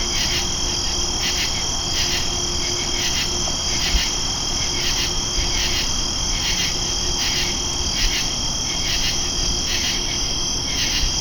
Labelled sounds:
Pine Tree Cricket (Oecanthus pini)
- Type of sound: calling song